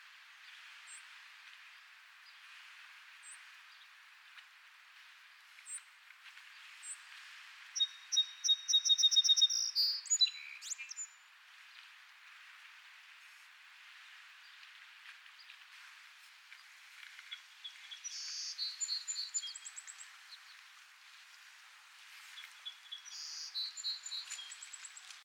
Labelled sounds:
Song Sparrow (Melospiza melodia)
- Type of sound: song